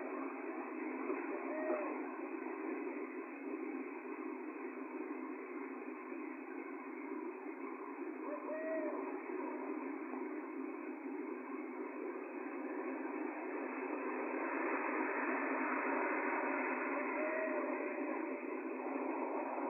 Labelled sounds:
Eurasian Collared Dove (Streptopelia decaocto)
- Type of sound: song